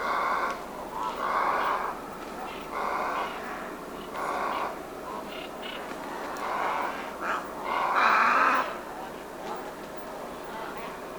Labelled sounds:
Little Egret (Egretta garzetta)